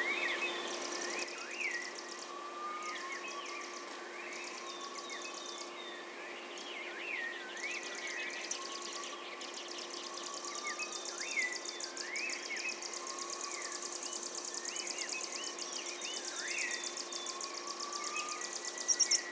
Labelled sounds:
Manipur Fulvetta (Fulvetta manipurensis)